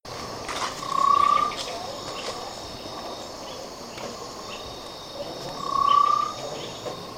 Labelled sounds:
Lühder's Bushshrike (Laniarius luehderi)
- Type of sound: call
- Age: adult
- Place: Bwindi Impenetrable National Park, Kabale, Western Region, Uganda
- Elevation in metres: 2300
- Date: 2018-05-22 15:30